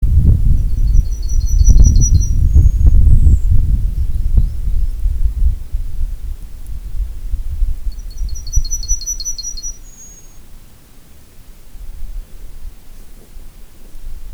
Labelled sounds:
Yellowhammer (Emberiza citrinella)
- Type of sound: song
- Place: Abzelilovskiy rayon, Respublika Bashkortostan, Russian Federation
- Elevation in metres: 400
- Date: 2016-05-06 12:00